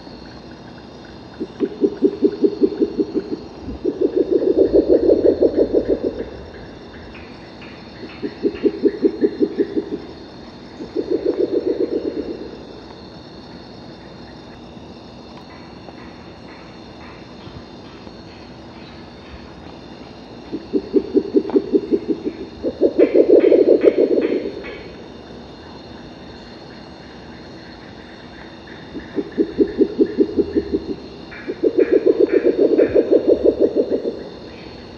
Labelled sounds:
Spectacled Owl (Pulsatrix perspicillata)
- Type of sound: song